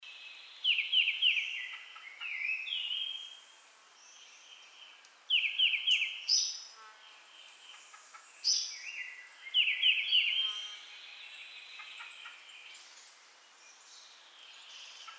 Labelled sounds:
Green Shrike-Vireo (Vireolanius pulchellus)
- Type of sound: song
- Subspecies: ramosi
- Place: Reserva de la Biosfera Selva el Ocote, Chiapas, Mexico
- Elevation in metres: 800
- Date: 2015-03-20 09:38
- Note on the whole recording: first recording of this individual (second is XC335867, not RPB, and third XC335869, which was RPB)